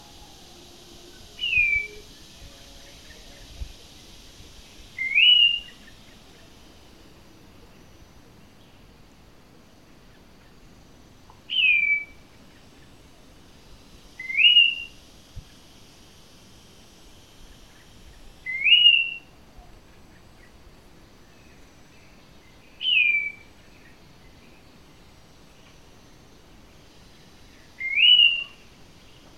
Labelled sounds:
Streaked Wren-Babbler (Gypsophila brevicaudata)
- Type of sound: call
- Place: Tambon Thung Kwao, Amphoe Mueang Pan, Chang Wat Lampang, Thailand
- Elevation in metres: 360
- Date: 2021-08-14 09:30